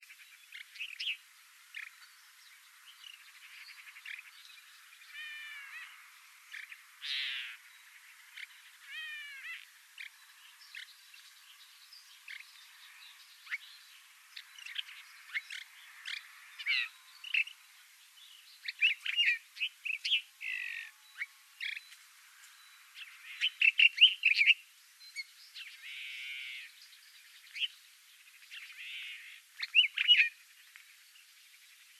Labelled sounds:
Desert Finch (Rhodospiza obsoleta)
- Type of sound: song
- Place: Golestan, Iran
- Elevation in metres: -10
- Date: 2019-04-24 17:30